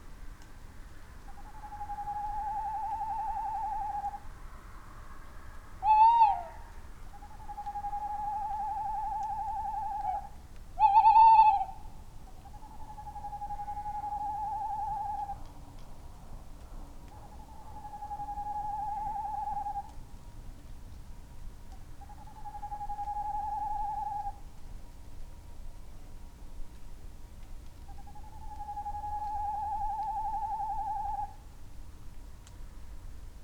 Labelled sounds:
Tawny Owl (Strix aluco)